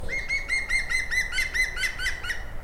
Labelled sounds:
European Green Woodpecker (Picus viridis)
- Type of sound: song
- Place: Irdning, Liezen, Steiermark, Austria
- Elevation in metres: 700
- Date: 2022-01-25 12:00